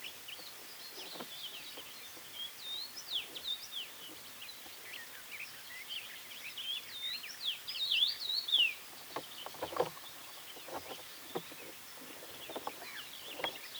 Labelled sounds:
Common Rosefinch (Carpodacus erythrinus)
- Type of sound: song